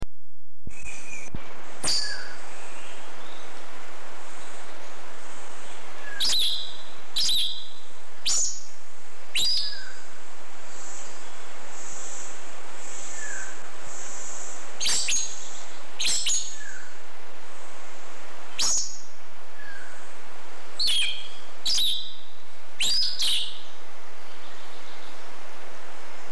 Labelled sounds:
Yellow-legged Thrush (Turdus flavipes)
- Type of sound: song
- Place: Reserva Ecológica de Guapiaçu, RJ, Brazil
- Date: 2006-09-12 16:35